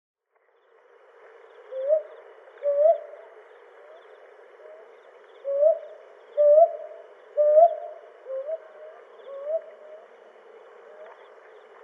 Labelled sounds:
Hume's Hawk-Owl (Ninox obscura)